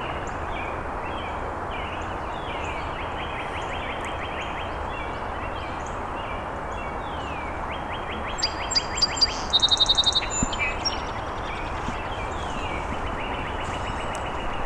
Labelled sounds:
Song Sparrow (Melospiza melodia)
- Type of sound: song